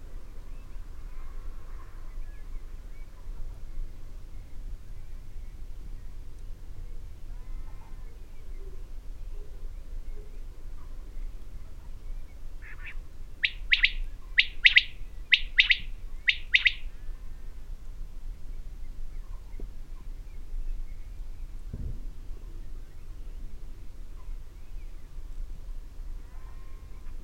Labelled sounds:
Common Quail (Coturnix coturnix)
- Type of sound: call